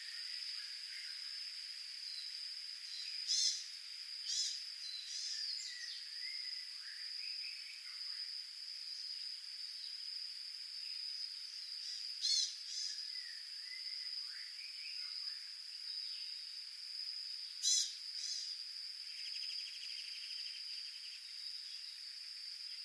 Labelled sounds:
Oahu Amakihi (Chlorodrepanis flava)
- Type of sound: call, flight call
- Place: Honolulu Watershed Forest Reserve (near Honolulu), Honolulu County, Hawaii, United States
- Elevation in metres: 440
- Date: 2014-11-22 08:00
- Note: calls from two birds, soft flight twitter at end of recording